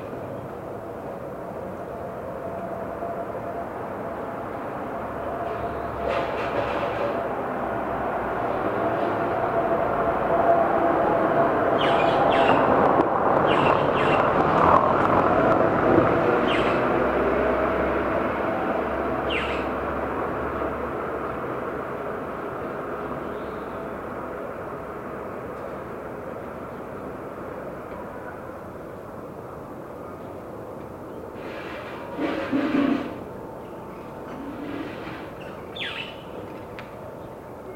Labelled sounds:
Boat-billed Flycatcher (Megarynchus pitangua)
- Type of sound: call